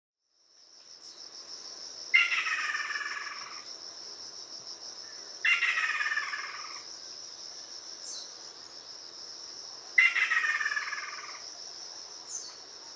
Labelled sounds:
Ruddy Kingfisher (Halcyon coromanda)